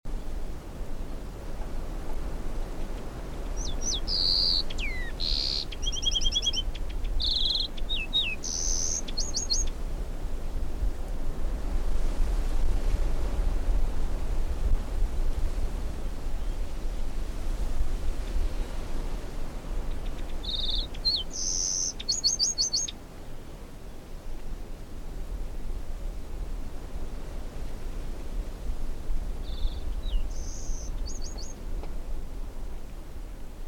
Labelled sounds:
Grass Wren (Cistothorus platensis)
- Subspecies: platensis